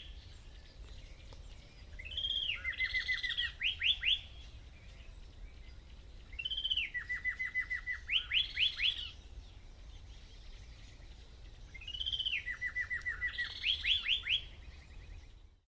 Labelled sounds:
Grey-capped Warbler (Eminia lepida)
- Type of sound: song